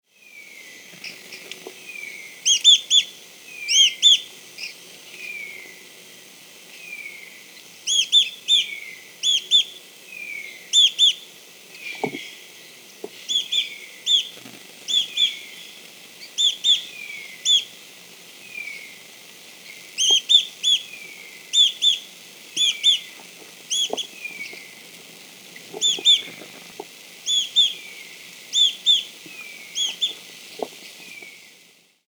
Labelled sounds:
Grey-crowned Flatbill (Tolmomyias poliocephalus)
- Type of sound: song
- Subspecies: sclateri
- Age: adult
- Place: Manaus, Manaus, Amazonas, Brazil
- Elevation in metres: 70
- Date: 2021-05-08 16:50
- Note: Very interesting behavior, a couple was apparently doing a courthship dance where the female would stay in a branch and the male would fly up to the female and hit her gently and go back to the branch he was on and insistently vocalize with it's crest erected. In an old secondary terra firme forest area that was being cut for house constructions